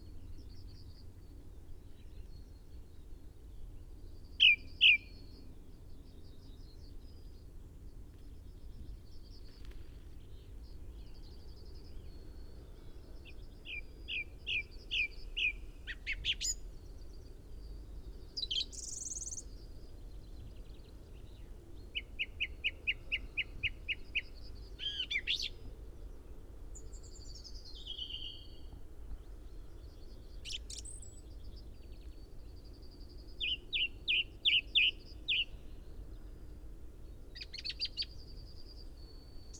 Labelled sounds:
Song Thrush (Turdus philomelos)
- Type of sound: song